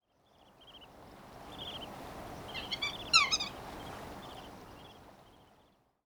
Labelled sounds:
Black-tailed Godwit (Limosa limosa)
- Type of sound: flight call
- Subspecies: melanuroides
- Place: Jiuduansha Wetland National Nature Reserve, Shanghai, China
- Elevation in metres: 0
- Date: 2023-09-08 15:17